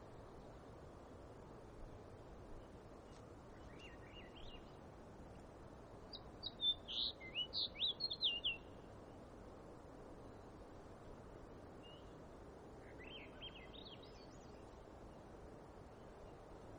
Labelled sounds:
Red Fox Sparrow (Passerella iliaca)
- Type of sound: song